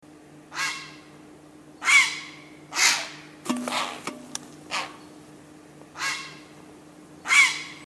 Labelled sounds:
Grey Heron (Ardea cinerea)
- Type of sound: call
- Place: Eskö, Kaskinen, Finland
- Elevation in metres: 0